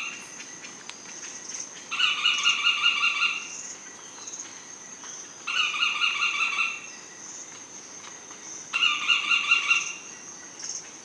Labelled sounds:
White-eyed Foliage-gleaner (Automolus leucophthalmus)
- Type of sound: song